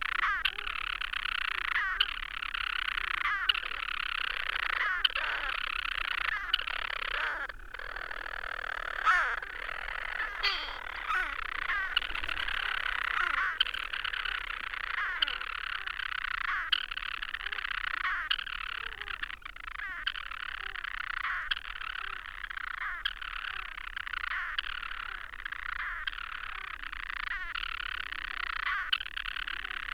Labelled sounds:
European Storm Petrel (Hydrobates pelagicus)
- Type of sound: song